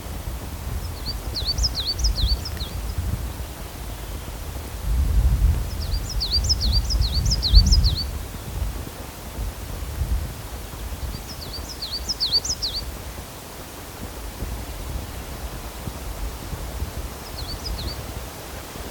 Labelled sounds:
Coal Tit (Periparus ater)
- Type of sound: song
- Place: Promenaden Ljungheden (near Gothenburg), Mölndal Municipality, Västra Götalands län, Sweden
- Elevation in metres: 100
- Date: 2021-06-16 13:00